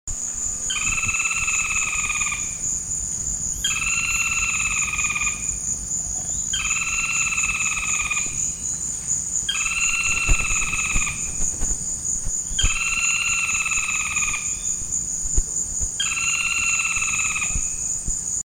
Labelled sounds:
Olive-backed Foliage-gleaner (Automolus infuscatus)
- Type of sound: song
- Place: Tahuayo Lodge, Loreto, Peru
- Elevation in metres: 370
- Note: 90% certain